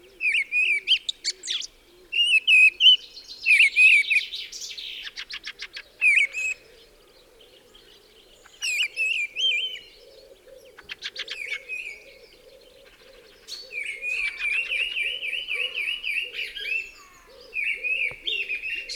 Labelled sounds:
Mistle Thrush (Turdus viscivorus)
- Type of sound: song